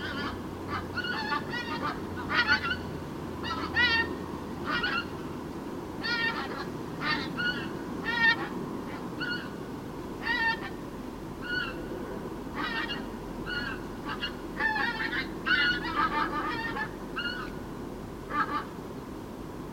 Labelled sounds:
Pink-footed Goose (Anser brachyrhynchus)
- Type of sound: nocturnal flight call